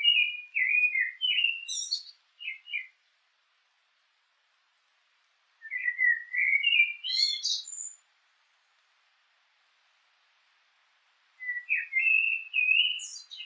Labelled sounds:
Common Blackbird (Turdus merula)
- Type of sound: song